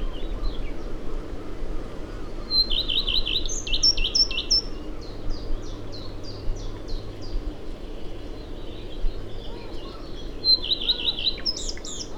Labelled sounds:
Common Redstart (Phoenicurus phoenicurus)
- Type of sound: song